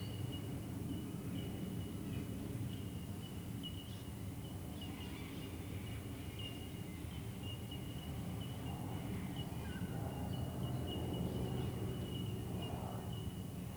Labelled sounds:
Bell Miner (Manorina melanophrys)
- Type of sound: call